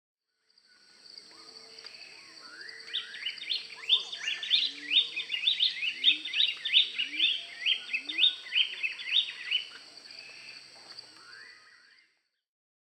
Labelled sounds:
Macleay's Honeyeater (Xanthotis macleayanus)
- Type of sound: song
- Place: Julatten, Mareeba Shire, Queensland, Australia
- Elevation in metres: 460
- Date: 2020-01-14 08:30